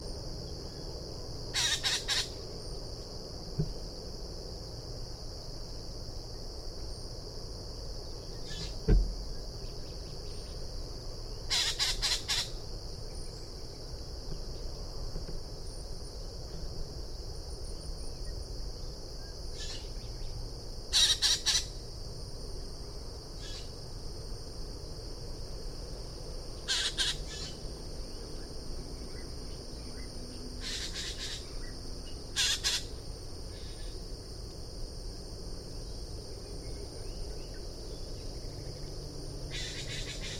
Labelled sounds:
San Blas Jay (Cyanocorax sanblasianus)
- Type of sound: call
- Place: flamingos golf club, bucerias, Nayarit, Mexico
- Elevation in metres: 10
- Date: 2016-09-01 19:30